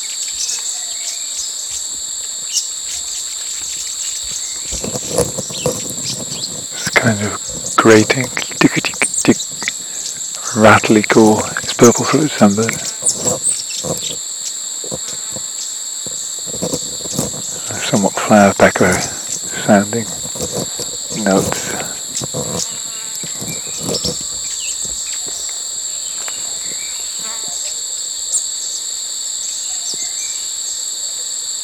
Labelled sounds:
Purple-throated Sunbird (Leptocoma sperata)
- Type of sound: call